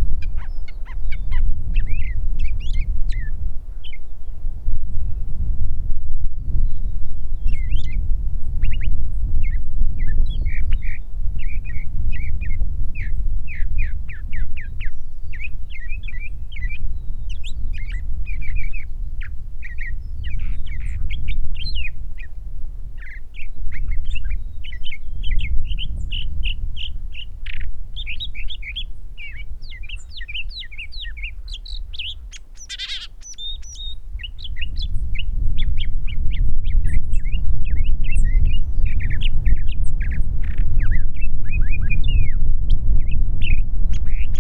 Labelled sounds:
Northern Mockingbird (Mimus polyglottos)
- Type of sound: song